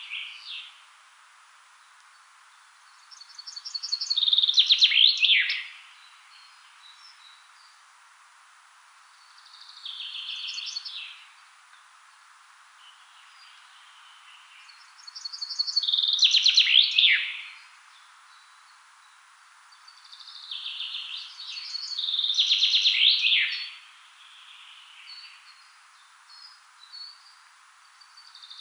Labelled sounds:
Common Chaffinch (Fringilla coelebs)
- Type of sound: song